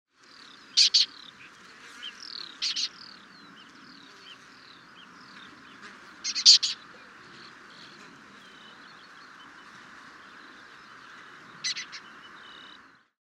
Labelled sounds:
Lesser Kestrel (Falco naumanni)
- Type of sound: call
- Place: Limouse / RN Coussouls de Crau, France
- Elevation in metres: 20
- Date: 2011-05-14